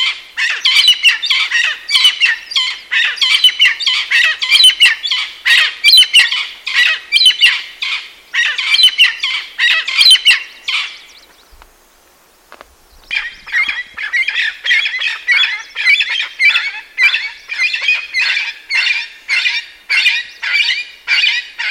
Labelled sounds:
Verreaux's Monal-Partridge (Tetraophasis obscurus)